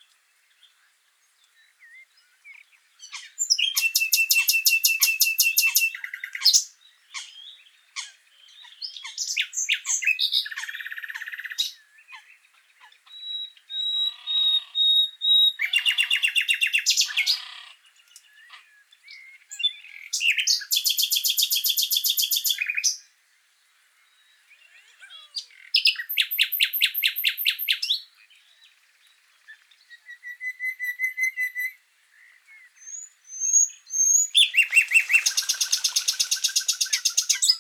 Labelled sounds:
Common Nightingale (Luscinia megarhynchos)
- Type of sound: song